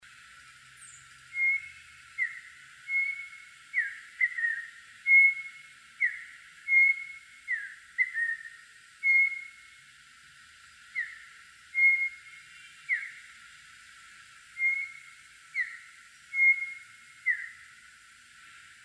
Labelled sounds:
Yellow-backed Oriole (Icterus chrysater)
- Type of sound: song
- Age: adult
- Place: Bogotá, Barrio La Macarena, Colombia
- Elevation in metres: 2664
- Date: 2018-05-03 10:18
- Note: Decreased noise. Slightly Amplified Audio. Green area Residential complex. Perched 5m above Eucalyptus. The individual was passing